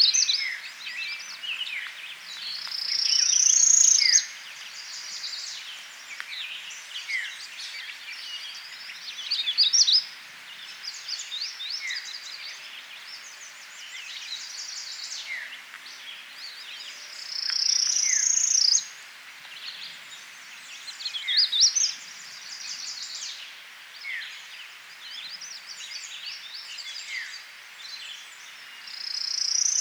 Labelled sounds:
Magnolia Warbler (Setophaga magnolia)